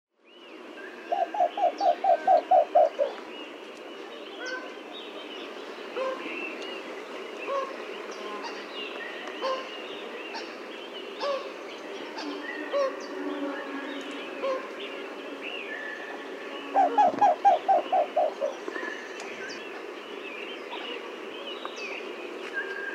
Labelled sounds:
White-throated Tapaculo (Scelorchilus albicollis)
- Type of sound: call, song
- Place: Parque Nacional La Campana, Sector Cajón, V Región, Chile
- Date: 2018-12-09 09:00